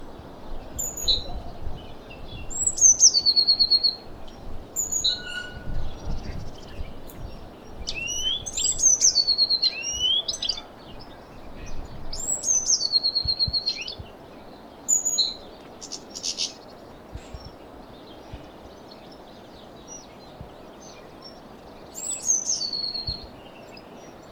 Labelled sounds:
Eurasian Blue Tit (Cyanistes caeruleus)
- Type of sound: song
- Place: Great Britain (near Saint Mellons), Cardiff, Wales, United Kingdom
- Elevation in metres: 10
- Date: 2021-03-04 10:41